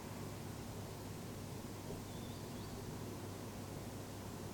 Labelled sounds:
Green Sandpiper (Tringa ochropus)
- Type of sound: nocturnal flight call
- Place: Moeskroen, Henegouwen, Waals Gewest, Belgium
- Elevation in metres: 30
- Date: 2020-06-19 01:10